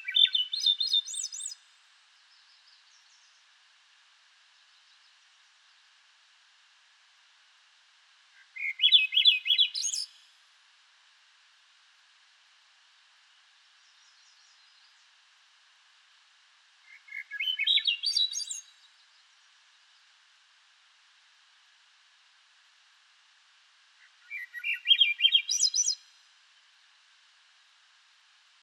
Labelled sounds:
Swainson's Thrush (Catharus ustulatus)
- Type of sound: song